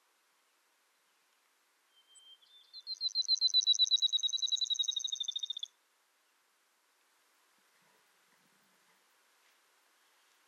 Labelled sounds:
Brewer's Sparrow (Spizella breweri)
- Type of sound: song